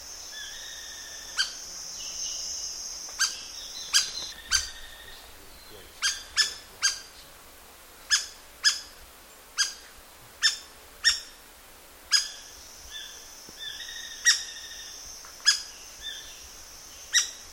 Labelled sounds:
White-eared Myza (Myza sarasinorum)
- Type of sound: call